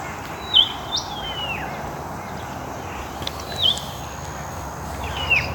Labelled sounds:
Rufous Whistler (Pachycephala rufiventris)
- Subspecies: rufiventris
- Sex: female
- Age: adult
- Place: Aspley, Brisbane City, Queensland, Australia
- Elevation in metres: 30
- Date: 2020-09-06 14:35